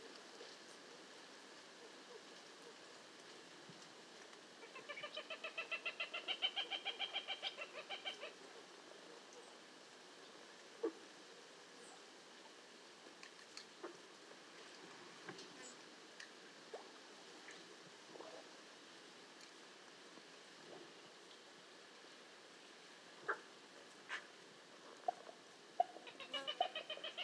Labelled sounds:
Cooper's Hawk (Accipiter cooperii)
- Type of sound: call